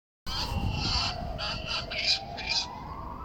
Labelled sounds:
Audouin's Gull (Ichthyaetus audouinii)
- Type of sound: call
- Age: adult
- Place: Valencia, Valencia, Comunidad Valenciana, Spain
- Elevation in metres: 0
- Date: 2023-02-16 11:00